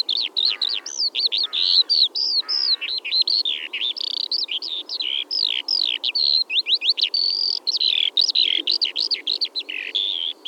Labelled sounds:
Eurasian Skylark (Alauda arvensis)
- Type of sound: song